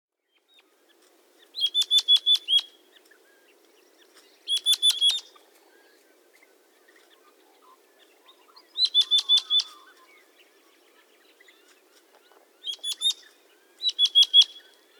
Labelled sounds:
Chestnut-crowned Babbler (Pomatostomus ruficeps)
- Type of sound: call
- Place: Paroo Darling National Park, New South Wales, Australia
- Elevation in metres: 120
- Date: 2021-10-03 08:00